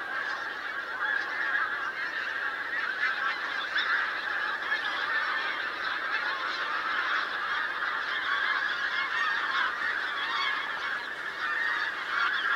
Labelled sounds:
Pink-footed Goose (Anser brachyrhynchus)
- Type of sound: flight call